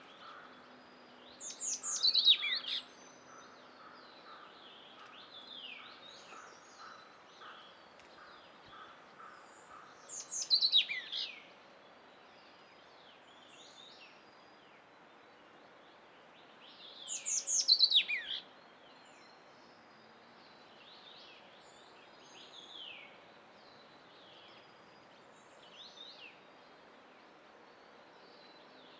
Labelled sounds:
Yellow Tit (Machlolophus holsti)
- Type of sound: call
- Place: Taiwan, Kaohsiung City
- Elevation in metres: 2400
- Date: 2021-04-16 07:51
- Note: More possibly a call type composed of 8 notes between 1,500-9,500Hz from an individual within 5 meters